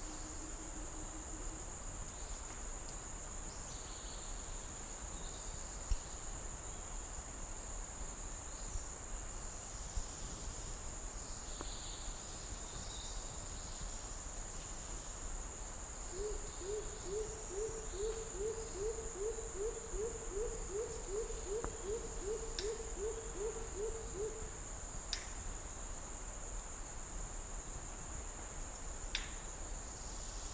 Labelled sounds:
Lemon Dove (Columba larvata)
- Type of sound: song